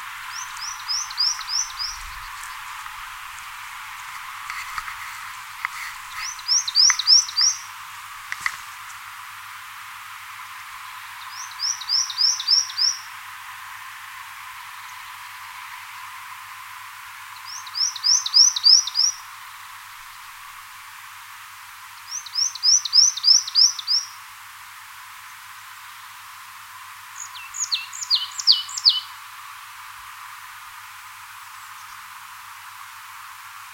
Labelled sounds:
Marsh Tit (Poecile palustris)
- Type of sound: song